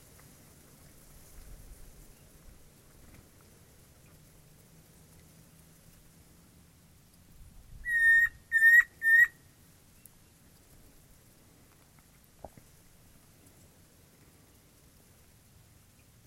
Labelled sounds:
Rufous-faced Antpitta (Grallaria erythrotis)
- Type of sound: song